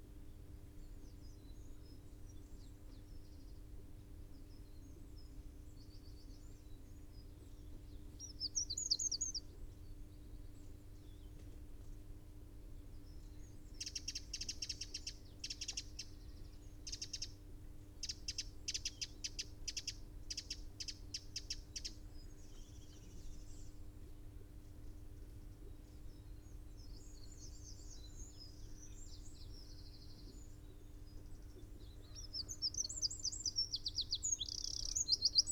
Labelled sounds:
Eurasian Wren (Troglodytes troglodytes)